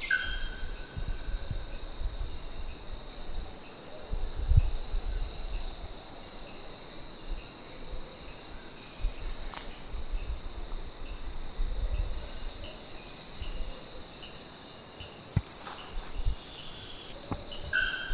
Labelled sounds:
Cinnamon-vented Piha (Lipaugus lanioides)
- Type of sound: song